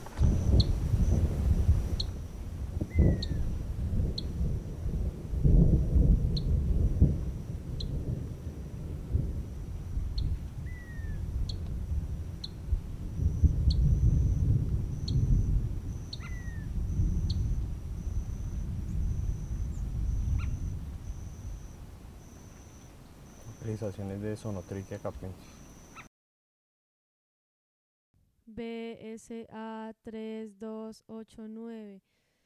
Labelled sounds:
Rufous-collared Sparrow (Zonotrichia capensis)